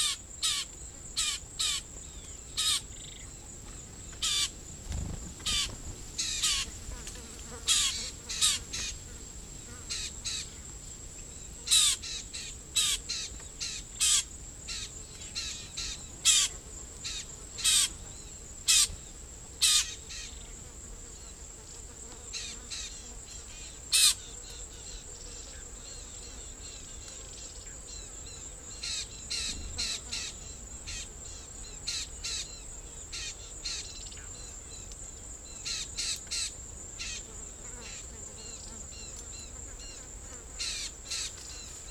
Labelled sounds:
Rattling Cisticola (Cisticola chiniana)
- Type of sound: call